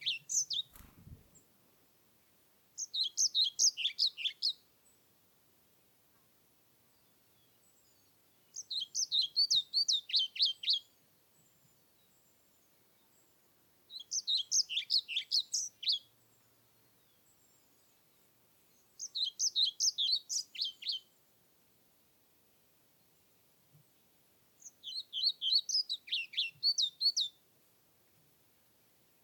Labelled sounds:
European Pied Flycatcher (Ficedula hypoleuca)
- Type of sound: song